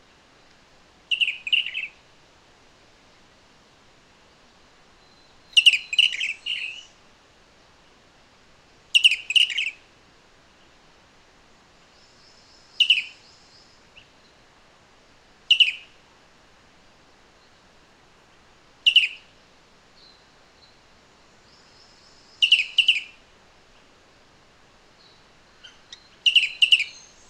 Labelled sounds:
Black-and-yellow Grosbeak (Mycerobas icterioides)